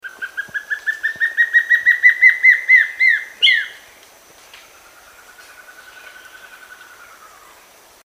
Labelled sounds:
Greyish Mourner (Rhytipterna simplex)
- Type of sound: song
- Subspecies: frederici
- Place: Junglaven Lodge, Amazonas, Venezuela
- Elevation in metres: 120
- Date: 2009-03-10